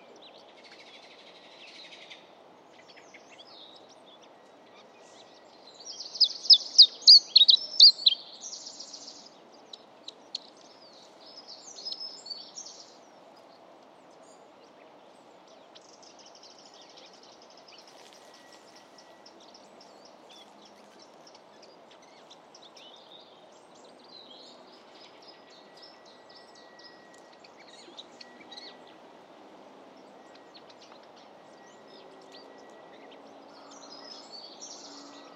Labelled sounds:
Iberian Chiffchaff (Phylloscopus ibericus)
- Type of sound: subsong